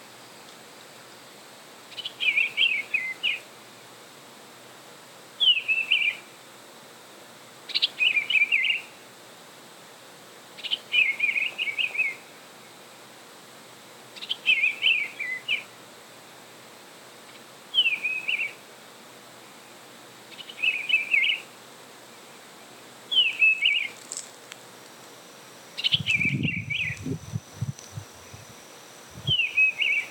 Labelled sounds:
Eastern Bluebird (Sialia sialis)